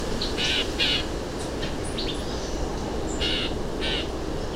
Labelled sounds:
Rose-throated Tanager (Piranga roseogularis)
- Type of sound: call
- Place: Chemuyil predio el venado Tulum, Quintana Roo, Mexico
- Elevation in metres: 10
- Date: 2018-12-03 10:30